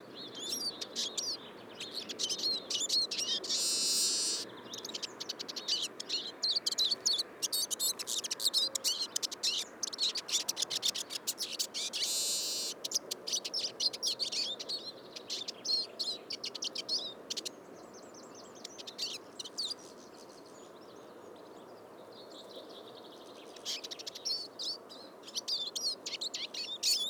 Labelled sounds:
Eurasian Siskin (Spinus spinus)
- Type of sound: song
- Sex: male
- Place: near Hessay, York, England, United Kingdom
- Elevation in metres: 20
- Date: 2021-03-17 13:00
- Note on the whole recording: song from male in presence of single female, unedited. notch filter 75Hz for hum. wind in trees